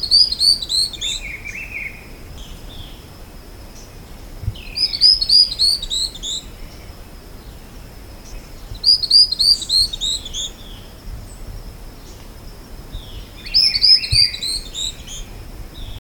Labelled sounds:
Squamate Antbird (Myrmoderus squamosus)
- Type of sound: song